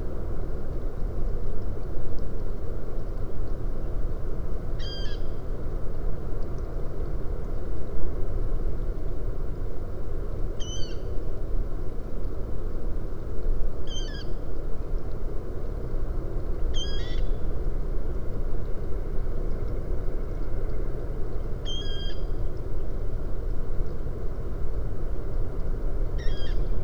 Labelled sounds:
Water Rail (Rallus aquaticus)
- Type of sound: call